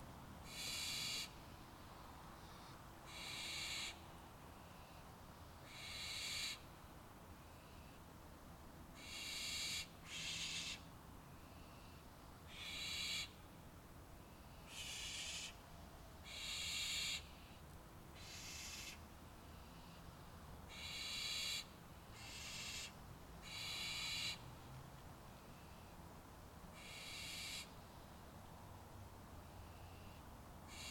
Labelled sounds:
Western Barn Owl (Tyto alba)